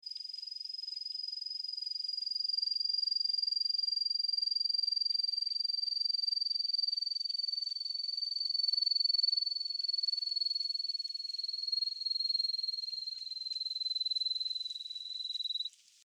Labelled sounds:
Yellow-bellied Bush Warbler (Horornis acanthizoides)
- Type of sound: song
- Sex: male, uncertain
- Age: adult
- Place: Hubei Province Shen Nongjia NR, China
- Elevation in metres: 2900
- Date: 2021-05-15 06:52
- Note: lack of the former part